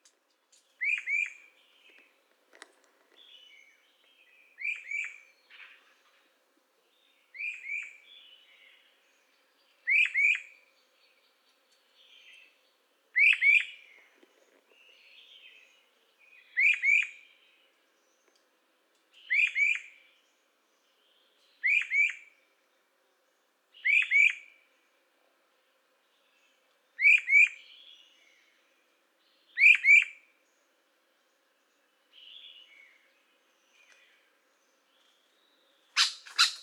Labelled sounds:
Greater Necklaced Laughingthrush (Pterorhinus pectoralis)
- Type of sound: call
- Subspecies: picticollis
- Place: Pak Sha O, Sai Kung District, New Territories, Hong Kong, China
- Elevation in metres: 70
- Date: 2020-04-14 08:00
- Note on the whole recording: One bird perched and calling in evergreen broadleaf secondary woodland. Normalised, 8dB NR, 12dB HP 500hz